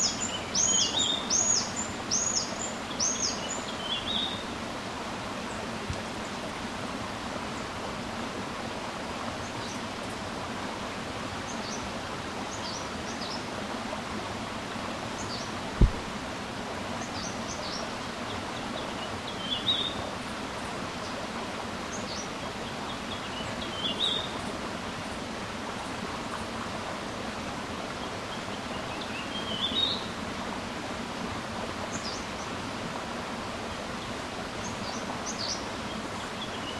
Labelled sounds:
Russet-crowned Warbler (Myiothlypis coronata)
- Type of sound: song